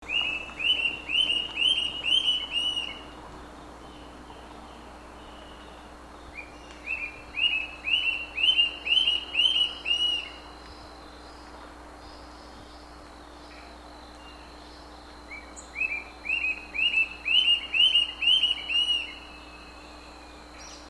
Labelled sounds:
Bright-rumped Attila (Attila spadiceus)
- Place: El 18, Valle del Cauca, Colombia
- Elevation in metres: 1900
- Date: 2010-02-02 11:00
- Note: This is so-called Flammulated Attila